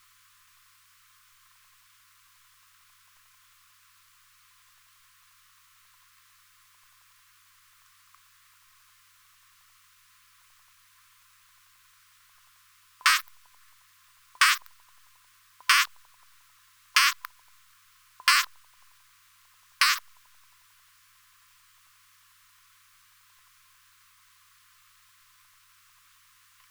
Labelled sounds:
More-modest Plump Bush-cricket (Isophya modestior)
- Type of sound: calling song